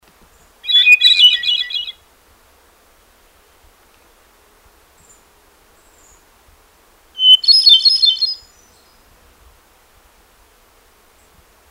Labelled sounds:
Hermit Thrush (Catharus guttatus)
- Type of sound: song
- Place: Appalachian Trail, near New Found Gap, Sevier, Tennessee, United States
- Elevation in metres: 1700
- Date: 2013-06-23 07:30
- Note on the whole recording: After playback of XC139633. Found a nice tall fir and sang from there for a while. This is three recordings pasted together as the bird moved to several snags and continued to sing. There is a pair of juncos fighting at 01:27. A couple of nuthatches began foraging around in the tree above me near the end